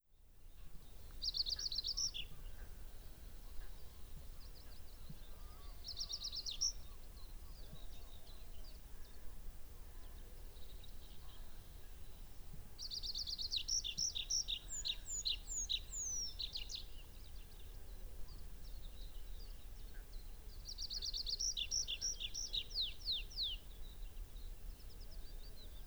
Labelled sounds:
Tree Pipit (Anthus trivialis)
- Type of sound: song
- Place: Greifswalder Oie, Mecklenburg-Vorpommern, Germany
- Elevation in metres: 10
- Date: 2021-05-18 11:00